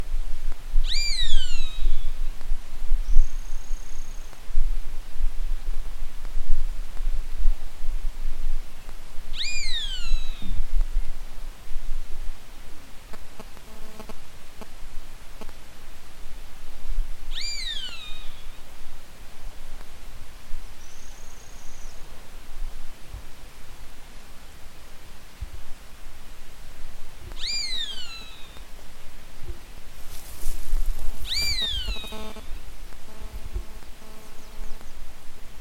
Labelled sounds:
Roadside Hawk (Rupornis magnirostris)
- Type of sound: song
- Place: San Andrés de Cuerquía, Antioquia, Colombia
- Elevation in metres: 2600
- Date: 2016-04-20 08:30
- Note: Singing male was heard on canopy in forest edge of montane forest. Recording distance was 10 meters. Cut was amplified ( 4 db)